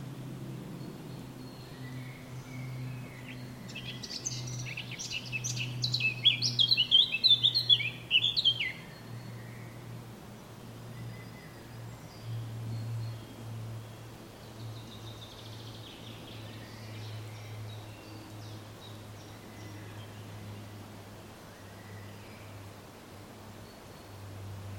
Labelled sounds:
Eurasian Blackcap (Sylvia atricapilla)